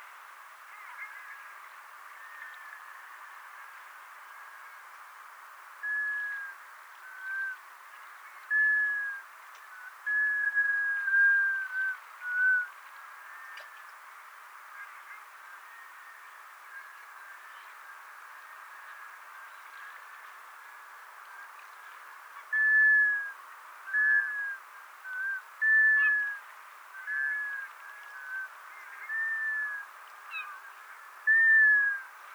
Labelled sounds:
Black Scoter (Melanitta americana)
- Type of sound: song